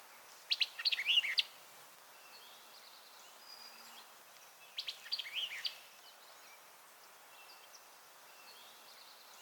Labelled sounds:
White-eyed Vireo (Vireo griseus)
- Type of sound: song
- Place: Marietta, Cobb County, Georgia, United States
- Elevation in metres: 240
- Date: 2014-04-11 10:30